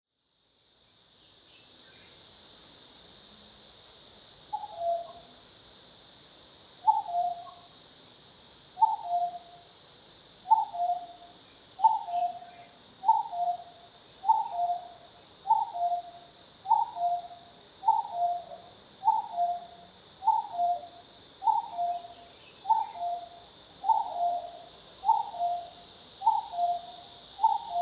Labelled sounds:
Common Cuckoo (Cuculus canorus)
- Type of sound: song
- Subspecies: canorus
- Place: Changxing Island, Chongming, Shanghai, China
- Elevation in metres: 0
- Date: 2022-07-20 13:01
- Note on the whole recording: Tascam DR-44WL as a birdsong monitor